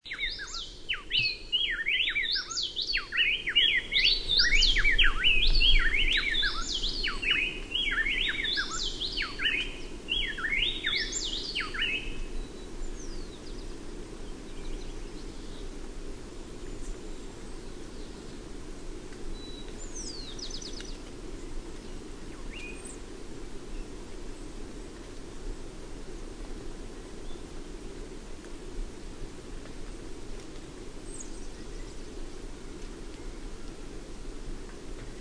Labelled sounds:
Plain-tailed Wren (Pheugopedius euophrys)
- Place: Chucho Acha, Peru
- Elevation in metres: 3050
- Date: 2007-05-28